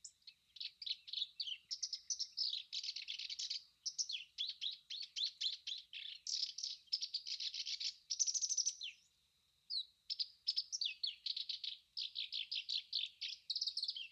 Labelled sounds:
Black-browed Reed Warbler (Acrocephalus bistrigiceps)
- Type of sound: song